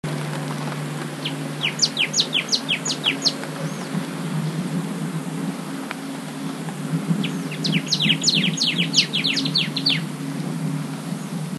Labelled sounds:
Bolivian Blackbird (Oreopsar bolivianus)
- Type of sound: Song
- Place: Cochabamba City, Cochabamba, Bolivia
- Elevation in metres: 2600
- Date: 1984-09-01
- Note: At km 15 on the old road to Santa Cruz. Ref: NK 1983-84 XVIB 495-498